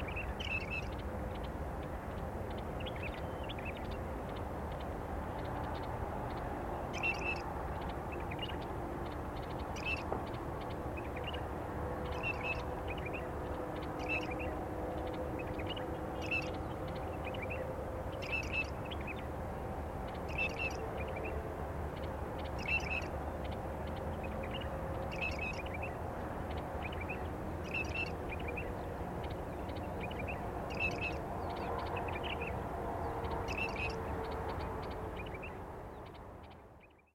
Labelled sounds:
Great Grey Shrike (Lanius excubitor)
- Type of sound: song